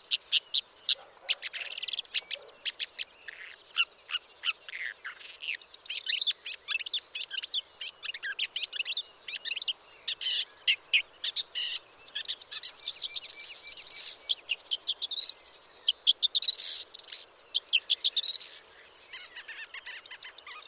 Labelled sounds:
Woodchat Shrike (Lanius senator)
- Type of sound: song